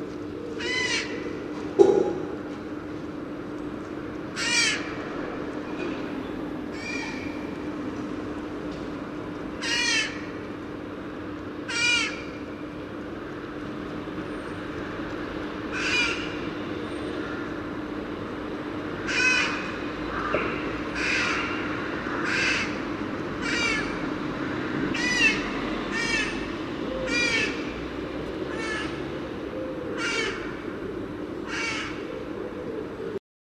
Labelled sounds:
Rook (Corvus frugilegus)